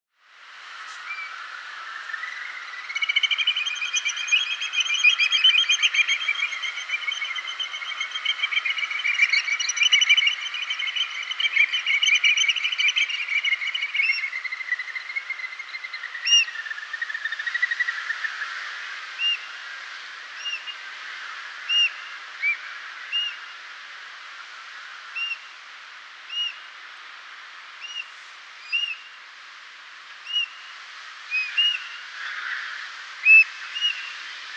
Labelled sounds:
Blackish Oystercatcher (Haematopus ater)